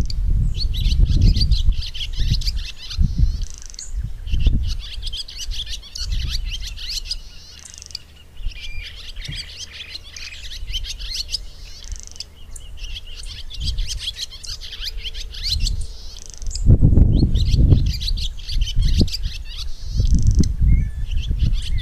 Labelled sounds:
Barn Swallow (Hirundo rustica)